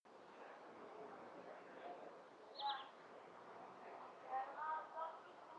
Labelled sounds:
Wood Sandpiper (Tringa glareola)
- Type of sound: flight call
- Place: Arnhem, Arnhem, Gelderland, Netherlands
- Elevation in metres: 10
- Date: 2017-08-29 21:36